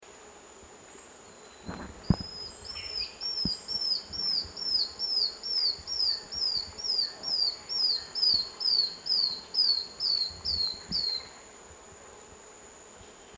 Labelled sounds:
Rufous-bellied Antwren (Isleria guttata)
- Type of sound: song
- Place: Amajari, State of Roraima, Brazil
- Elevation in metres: 130
- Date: 2019-01-26 07:30